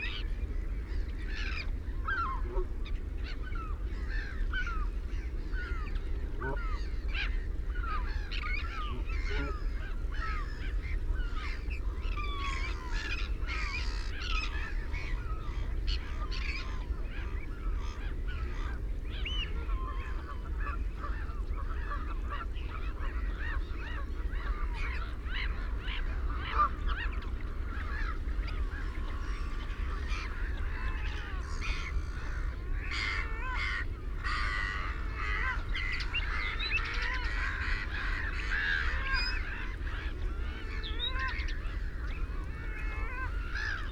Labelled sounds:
Black-headed Gull (Chroicocephalus ridibundus)
- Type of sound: call
- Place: Suffolk Coastal District, Suffolk, England, United Kingdom
- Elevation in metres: 0
- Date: 2005-04-25 18:14
- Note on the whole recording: Black-headed gull calls soundscape ... Belpers Lagoon ... RSPB Havergate Island ... not filtered ... parabolic ... background noise ... time edited